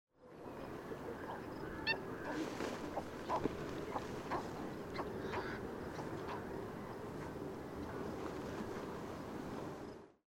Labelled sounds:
Western Cattle Egret (Bubulcus ibis)
- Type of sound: flight call
- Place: Gefersa reservoir, Addis Ababa, Ethiopia
- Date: 2015-11-29 16:00